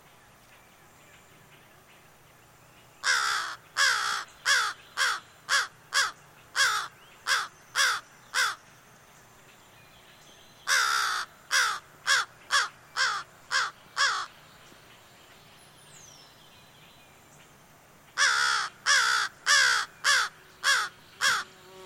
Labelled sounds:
American Crow (Corvus brachyrhynchos)
- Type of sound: call
- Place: Savannah, Chatham, Georgia, United States
- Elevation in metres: 8
- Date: 2013-06-09 07:30
- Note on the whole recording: The recording was boosted to -9.0dB. A group of 5 crows perched at the top of a small deciduous tree, about 5 meters high. One seemed to be vocalizing significantly more than the others. When it flew the others joined in even though they might have been in flight already